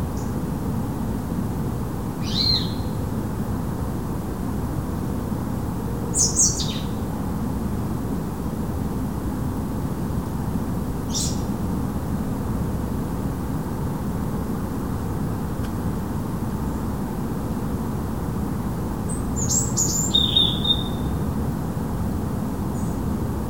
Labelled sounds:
European Robin (Erithacus rubecula)